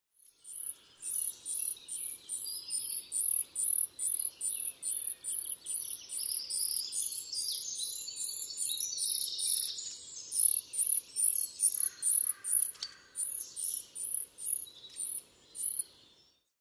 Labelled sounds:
Eurasian Blue Tit (Cyanistes caeruleus)
- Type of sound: begging call
- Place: Haacht, Vlaams-Brabant, Vlaanderen, Belgium
- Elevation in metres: 10
- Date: 2021-05-16 07:00
- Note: Presumably an adult bird